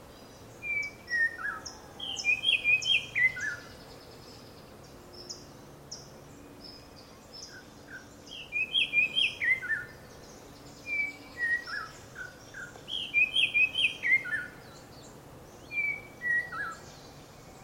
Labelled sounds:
Rüppell's Robin-Chat (Cossypha semirufa)
- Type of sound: song